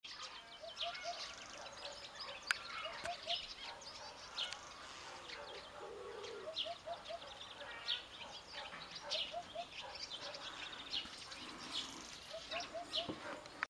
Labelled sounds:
Eurasian Hoopoe (Upupa epops)
- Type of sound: song
- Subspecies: epops
- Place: Toky, Pidvolochys'kyi district, Ternopil's'ka oblast, Ukraine
- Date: 2020-04-27 08:10